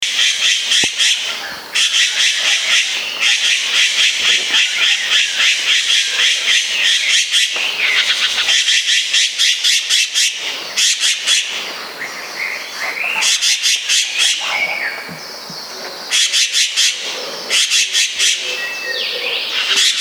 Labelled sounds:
Red-billed Blue Magpie (Urocissa erythroryncha)
- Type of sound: alarm call
- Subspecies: erythroryncha
- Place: Dongzhai Nature Reserve, Henan Province, China
- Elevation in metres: 180
- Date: 2019-05-23 06:50